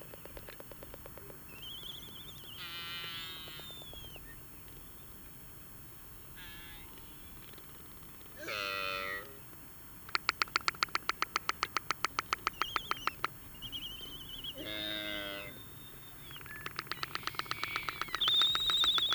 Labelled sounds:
Black-footed Albatross (Phoebastria nigripes)
- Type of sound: call